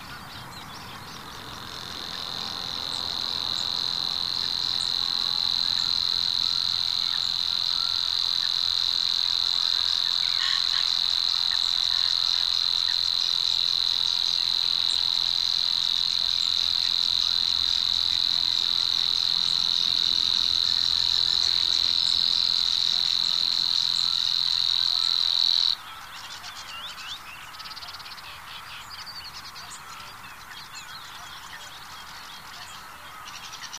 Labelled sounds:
Savi's Warbler (Locustella luscinioides)
- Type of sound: song